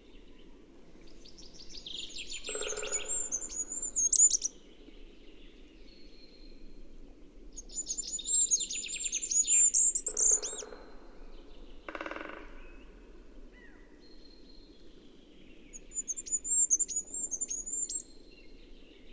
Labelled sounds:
Goldcrest (Regulus regulus)
- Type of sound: song